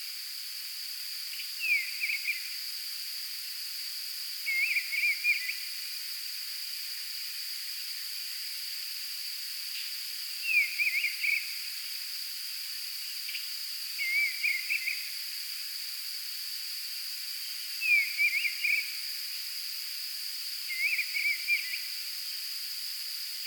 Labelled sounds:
Eastern Bluebird (Sialia sialis)
- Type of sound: call
- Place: Hendrix Habitat - Fairview, Williamson County, Tennessee, United States
- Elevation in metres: 260
- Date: 2020-06-21 04:30
- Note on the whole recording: Recorded unattended using AudioMoth